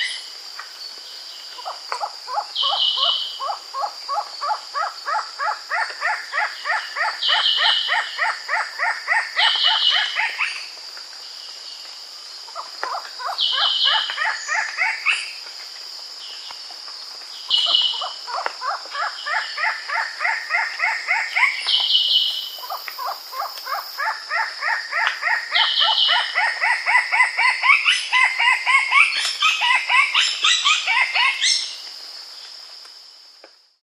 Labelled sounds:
Speckled Boobook (Ninox punctulata)
- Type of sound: song